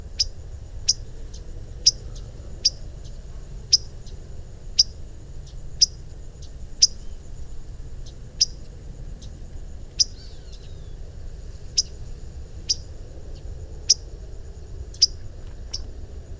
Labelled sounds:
Northern Waterthrush (Parkesia noveboracensis)
- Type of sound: call
- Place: Minatitlan, refineria de SAnta Alejandrina, Veracruz, Mexico
- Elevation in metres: 40
- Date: 2019-02-08 11:00
- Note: wildtronics mono amplified Tascam DR05 audacity, normalized at -2 Db